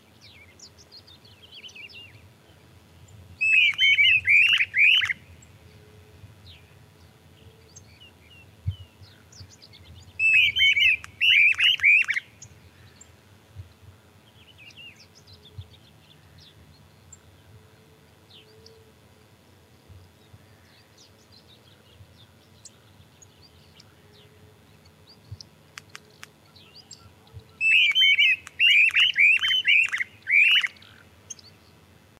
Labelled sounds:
Streamer-tailed Tyrant (Gubernetes yetapa)